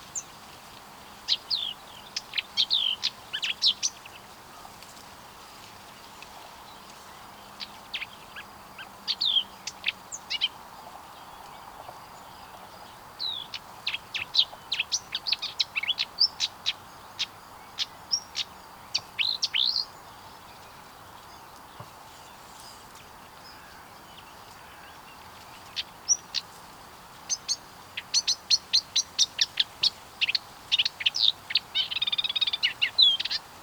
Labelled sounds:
Marsh Warbler (Acrocephalus palustris)
- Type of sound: song